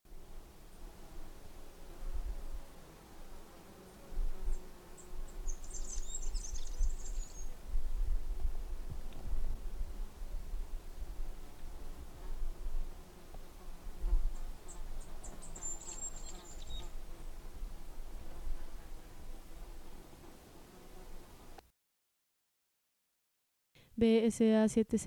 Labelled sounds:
Masked Flowerpiercer (Diglossa cyanea)
- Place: La Cristalina, Colombia
- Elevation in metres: 3100
- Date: 2002-02-21